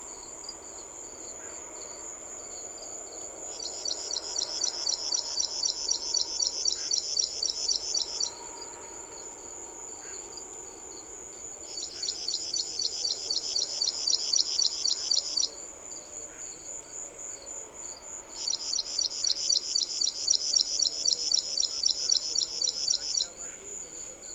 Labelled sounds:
Delicate Prinia (Prinia lepida)
- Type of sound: song
- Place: Ash Sharqiyah South Governorate, Oman
- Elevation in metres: 10
- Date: 2018-11-12 17:16